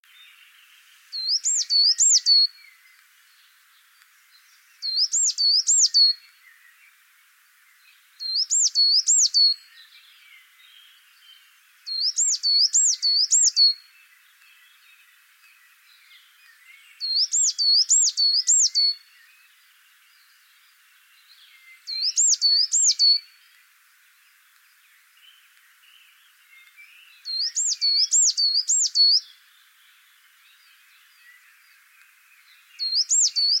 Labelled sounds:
Coal Tit (Periparus ater)
- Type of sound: song
- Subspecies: ater
- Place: Grünenbergpass, Bern, Switzerland
- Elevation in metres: 1600
- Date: 2017-04-24 07:30
- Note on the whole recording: same ind. as XC371968